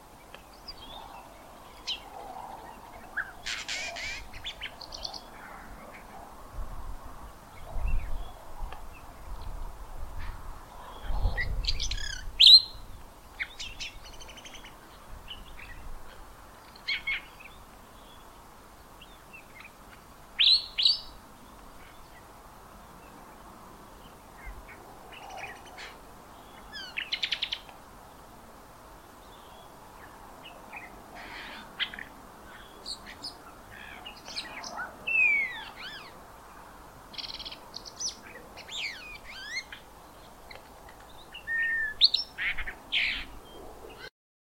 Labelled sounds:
Black-bellied Starling (Notopholia corusca)